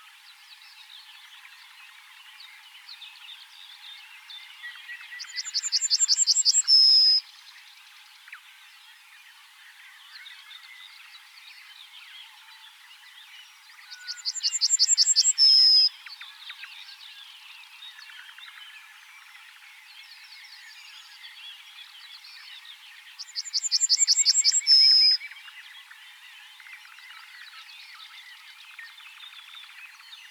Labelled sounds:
Yellowhammer (Emberiza citrinella)
- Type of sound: song